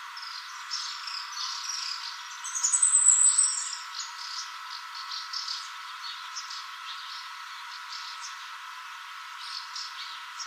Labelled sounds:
Little Swift (Apus affinis)
- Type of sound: flight call